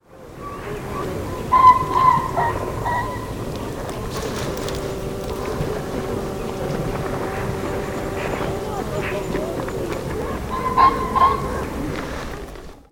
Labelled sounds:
Common Pheasant (Phasianus colchicus)
- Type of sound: call, song
- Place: Manerba del Garda, Provincia di Brescia, Lombardia, Italy
- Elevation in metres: 110
- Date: 2020-03-04 12:39